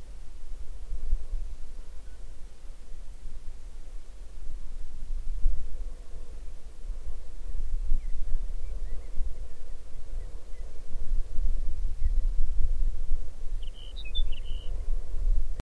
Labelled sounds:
Sagebrush Sparrow (Artemisiospiza nevadensis)
- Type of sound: song